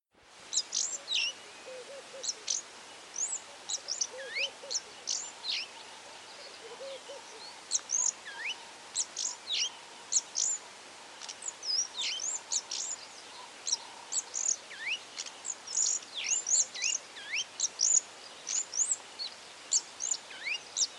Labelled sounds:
Fiscal Flycatcher (Melaenornis silens)
- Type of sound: song
- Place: Sandveld Nature Reserve, Hoopstad district, Free State, South Africa
- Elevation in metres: 1300
- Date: 1993-03-17 10:30
- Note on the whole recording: Male (black & white plumage) singing from dried branch perch beneath canopy, 3 metres above ground in large Camelthorn tree, in semi-arid Kalahari Thornveld. Original recording analogue; converted to digital. Recording modified slightly, using high pass and low pass filtering, as well as slight amplification